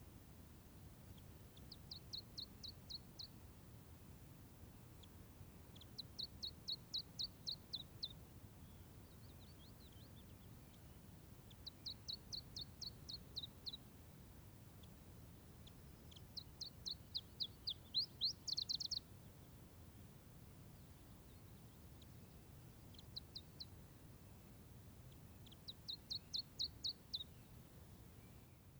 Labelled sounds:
Iberian Chiffchaff (Phylloscopus ibericus)
- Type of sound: song
- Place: Great Britain (near Newburgh), Aberdeenshire, Scotland, United Kingdom
- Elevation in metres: 10
- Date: 2019-05-20 14:30